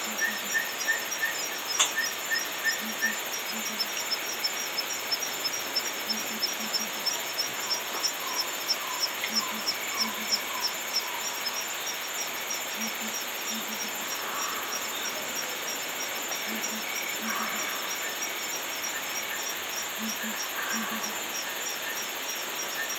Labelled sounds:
African Barred Owlet (Glaucidium capense)